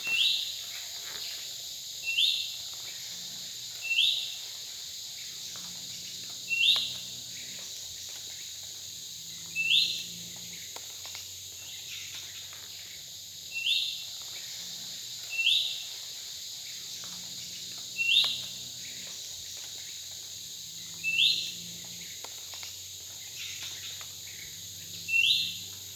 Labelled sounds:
Ferruginous Babbler (Pellorneum bicolor)
- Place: Kecamatan Semboja, Kabupaten Kutai Kartanegara, Kalimantan Timur, Indonesia
- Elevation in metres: 40
- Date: 2021-12-16 13:30